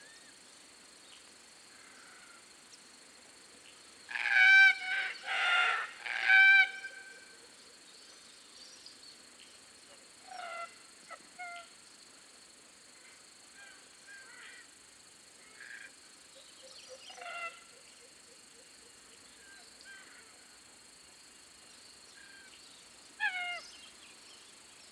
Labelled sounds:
Red-tailed Black Cockatoo (Calyptorhynchus banksii)
- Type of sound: call